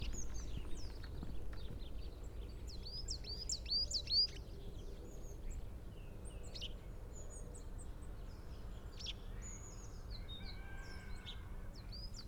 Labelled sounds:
Coal Tit (Periparus ater)
- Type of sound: call
- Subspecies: britannicus
- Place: Ryedale District (near Helperthorpe), North Yorkshire, England, United Kingdom
- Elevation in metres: 80
- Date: 2010-01-04 09:12